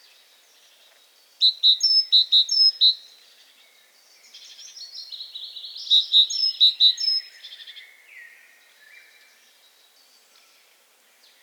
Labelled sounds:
Great Tit (Parus major)
- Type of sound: song
- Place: Landkreis Vorpommern-Greifswald (near Weitenhagen), Mecklenburg-Vorpommern, Germany
- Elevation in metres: 50
- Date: 2021-05-15 11:25